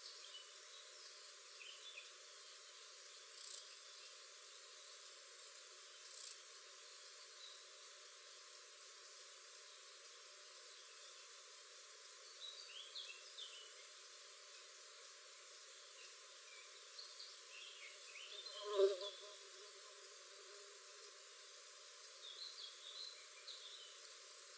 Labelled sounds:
Eurasian Blackcap (Sylvia atricapilla)
- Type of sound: song